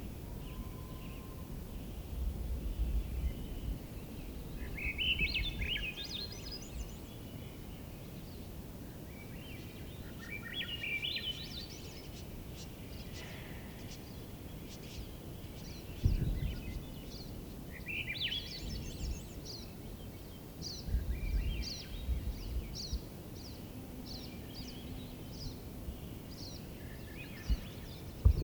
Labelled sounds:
Swainson's Thrush (Catharus ustulatus)